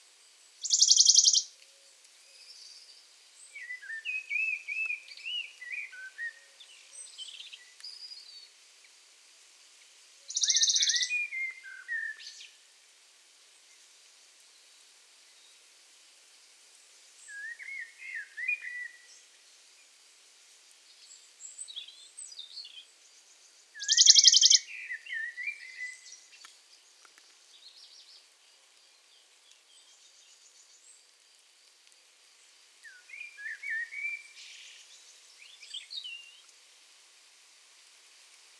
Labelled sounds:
Western Bonelli's Warbler (Phylloscopus bonelli)
- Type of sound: song
- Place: Villiers-en-Bois, Deux-Sèvres, Nouvelle-Aquitaine, France
- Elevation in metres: 90
- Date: 2019-05-05 09:00